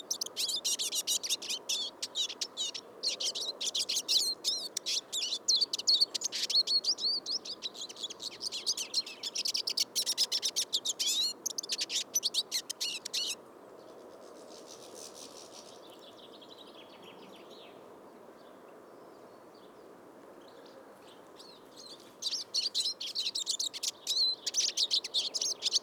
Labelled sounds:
Eurasian Siskin (Spinus spinus)
- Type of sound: song